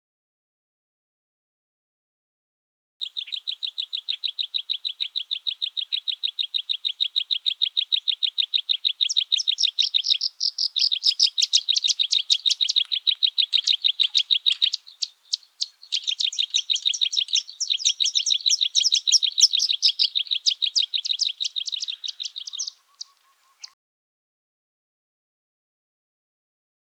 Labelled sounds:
Plain Prinia (Prinia inornata)
- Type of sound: call, song
- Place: Tambon Lam Pho, Amphoe Bang Bua Thong, Chang Wat Nonthaburi, Thailand
- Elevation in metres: 0
- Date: 2021-01-21 08:30